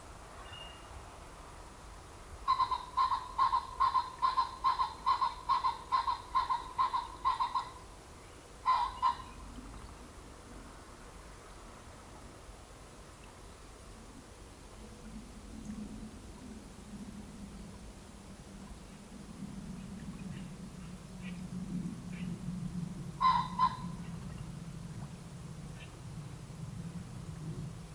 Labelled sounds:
Common Pheasant (Phasianus colchicus)
- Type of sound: song
- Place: Cuskinny Marsh, County Cork, Ireland
- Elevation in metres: 0
- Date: 2021-01-08 07:00